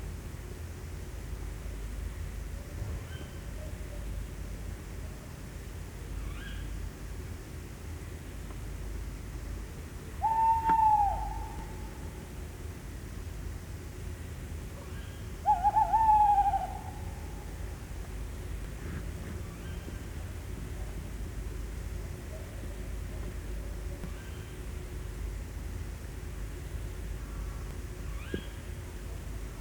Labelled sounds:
Tawny Owl (Strix aluco)